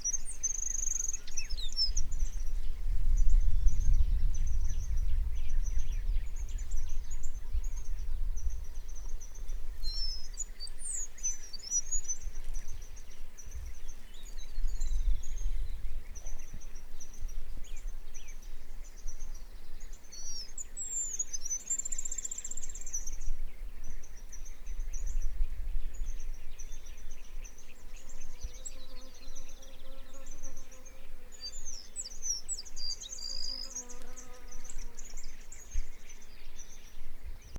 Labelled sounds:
Oriole Finch (Linurgus olivaceus)
- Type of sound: song